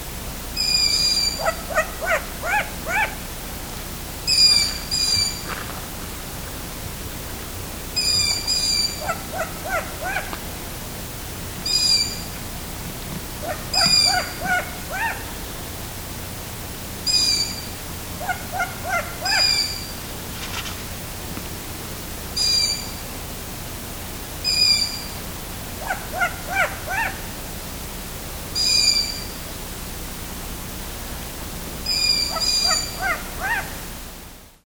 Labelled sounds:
Long-eared Owl (Asio otus)